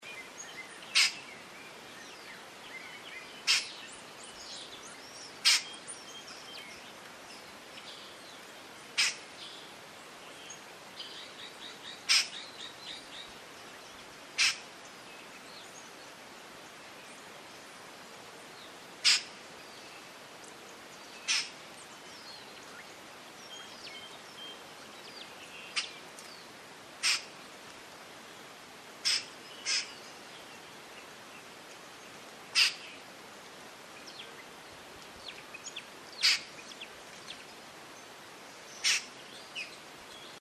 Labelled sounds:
Fasciated Wren (Campylorhynchus fasciatus)
- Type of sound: Call
- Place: Carretera Limón - La Victoria, Macará - Loja, Ecuador
- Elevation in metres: 1200
- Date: 2011-11-17 08:00